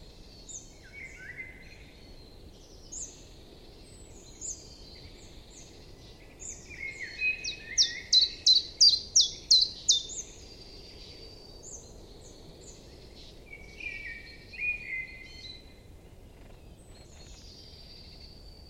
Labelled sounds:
Common Chiffchaff (Phylloscopus collybita)
- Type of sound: song